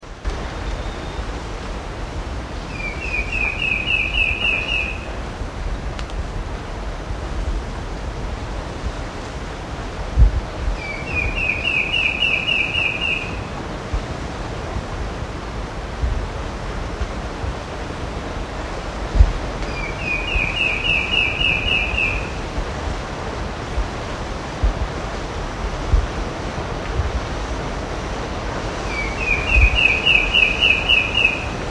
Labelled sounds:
Sooty Antbird (Percnostola fortis)
- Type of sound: song
- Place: Tiputini Biodiversity Station, Napo, Ecuador
- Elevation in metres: 240
- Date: 1999-08-11 10:00